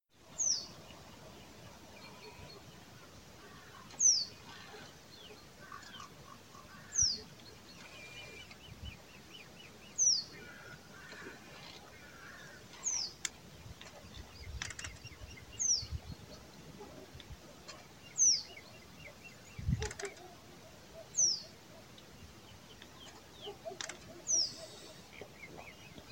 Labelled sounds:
Common Reed Bunting (Emberiza schoeniclus)
- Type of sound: call
- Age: adult
- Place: Donja Bebrina, Općina Klakar, Brod-Posavina County, Croatia
- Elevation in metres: 80
- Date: 2021-10-17 08:30
- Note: 4 birds present in low scrub near water; camera clicks